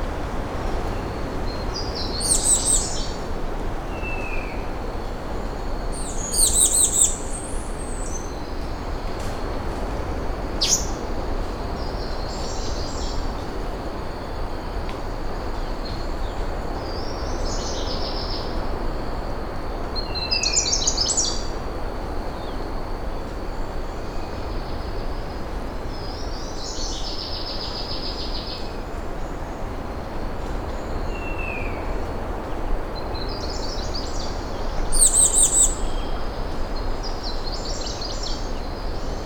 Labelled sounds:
Nelicourvi Weaver (Ploceus nelicourvi)
- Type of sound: call, song
- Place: Bobangira Forest, Madagascar
- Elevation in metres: 3
- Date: 2020-10-28 08:30